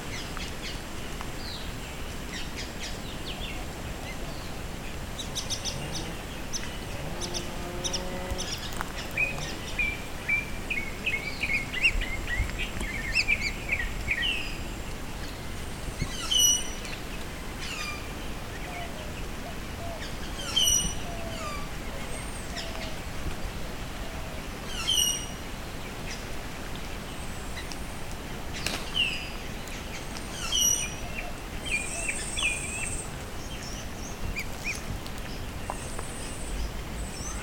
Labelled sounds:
West Indian Whistling Duck (Dendrocygna arborea)
- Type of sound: call